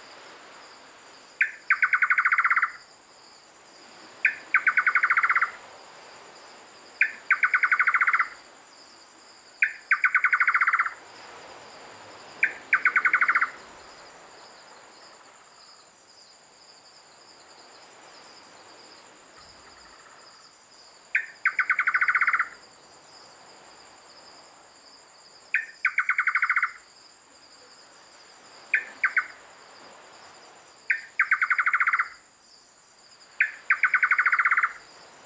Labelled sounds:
Madagascar Nightjar (Caprimulgus madagascariensis)
- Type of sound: song